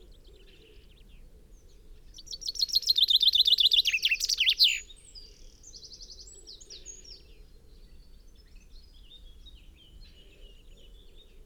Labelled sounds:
Common Chaffinch (Fringilla coelebs)
- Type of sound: song